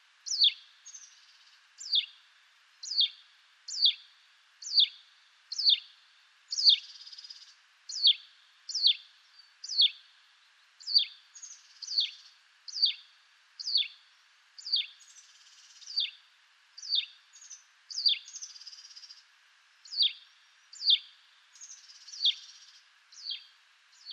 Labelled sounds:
Hutton's Vireo (Vireo huttoni)
- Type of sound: song